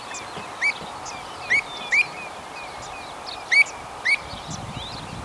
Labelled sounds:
Pied Avocet (Recurvirostra avosetta)
- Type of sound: flight call
- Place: Cabanas de Tavira (near Cabanas), Tavira, Faro, Portugal
- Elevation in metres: 0
- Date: 2019-05-04 11:32